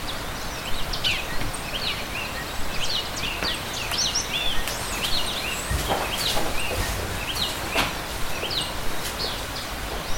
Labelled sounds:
Grey-breasted Wood Wren (Henicorhina leucophrys)
- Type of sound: song
- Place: Reserva Guaquira, Vereda Pueblo Nuevo, Ubaque, Cundinamarca, Colombia
- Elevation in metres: 2800
- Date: 2017-03-20 07:00
- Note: One individual heard on forest interior of elfin forest. Recording distance was probably 10 meters